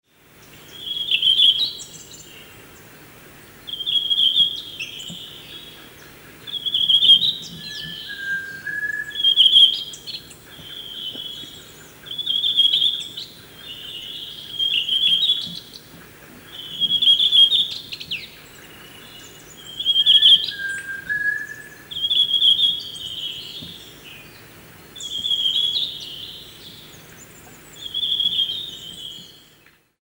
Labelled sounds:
Glossy-black Thrush (Turdus serranus)
- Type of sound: song
- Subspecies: fuscobrunneus
- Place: Napo: 'Cabañas San Isidro', 1-2 km SW Cosanga, Ecuador
- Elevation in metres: 2100
- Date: 1995-07-09